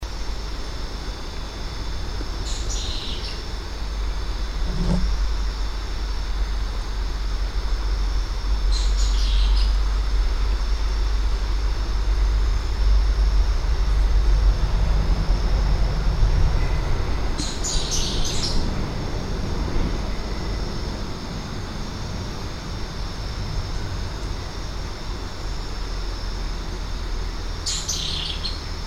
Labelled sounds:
Golden-headed Manakin (Ceratopipra erythrocephala)
- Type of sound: song
- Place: Serra do Navio, AP, Brazil
- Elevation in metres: 170
- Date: 2000-11-30 08:18
- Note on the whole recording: secondary terra firme forest